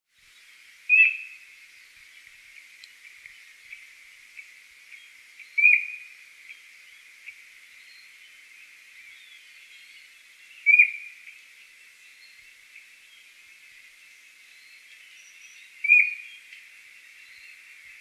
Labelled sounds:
Oxapampa Antpitta (Grallaria centralis)
- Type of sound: song
- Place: Apaya-Andamarca road, Junín, Peru
- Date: 2008-08-07 08:15
- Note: ID certainty 100%. (Archiv. tape 538 side A track 144 seq. A)